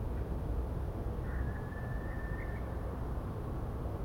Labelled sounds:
Western Barn Owl (Tyto alba)
- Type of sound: nocturnal flight call
- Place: Bodegraven, Bodegraven-Reeuwijk, Zuid-Holland, Netherlands
- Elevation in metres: 0
- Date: 2021-03-22 21:43